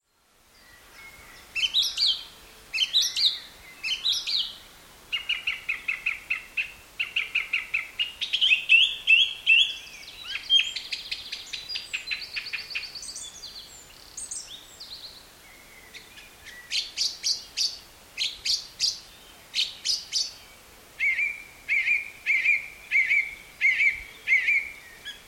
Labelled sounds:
Song Thrush (Turdus philomelos)
- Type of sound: song
- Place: Pevestorfer Wiesen, Hoehbeck, Niedersachsen, Germany
- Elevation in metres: 20
- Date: 2016-05-05 08:30